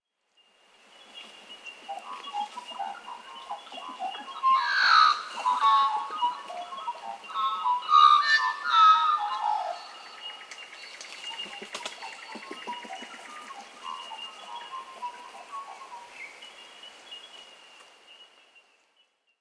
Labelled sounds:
Australian Magpie (Gymnorhina tibicen)
- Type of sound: song
- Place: Bellbrook, New South Wales, Australia
- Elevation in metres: 110
- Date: 2013-07-17 14:30